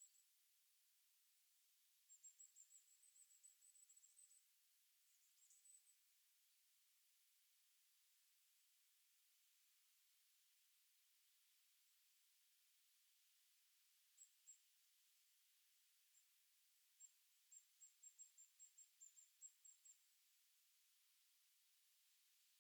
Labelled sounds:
Common Firecrest (Regulus ignicapilla)